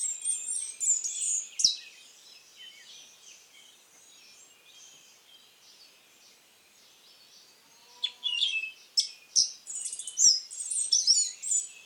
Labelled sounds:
Andean Slaty Thrush (Turdus nigriceps)
- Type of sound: call